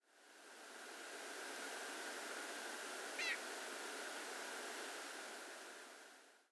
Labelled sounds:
Little Bittern (Ixobrychus minutus)
- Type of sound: flight call
- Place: Tychy Hetmańska (near Tychy), Tychy, śląskie, Poland
- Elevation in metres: 260
- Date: 2019-08-28 01:22
- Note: Nocturnal recording in the city, high pass filter 1800 Hz 6 dB, ZOOM H1